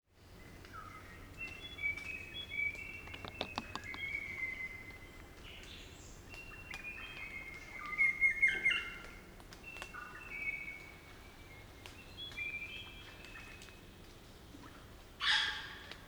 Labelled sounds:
Crimson Rosella (Platycercus elegans)
- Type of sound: call, song
- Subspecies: elegans
- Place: Gloucester Tops, New South Wales, Australia
- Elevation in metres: 1200
- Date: 2021-03-06 14:30